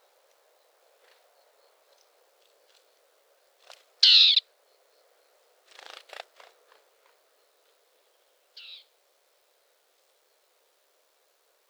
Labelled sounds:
Dartford Warbler (Curruca undata)
- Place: Parc national des Calanques (near Marseille), Bouches-du-Rhône, Provence-Alpes-Côte d'Azur, France
- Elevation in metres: 240
- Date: 2022-07-11 09:00